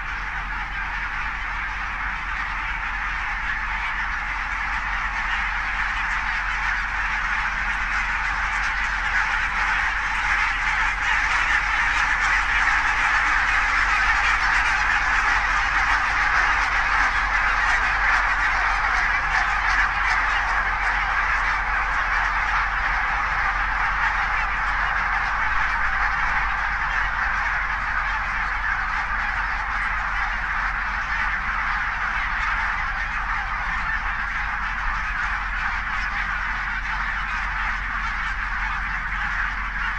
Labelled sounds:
Barnacle Goose (Branta leucopsis)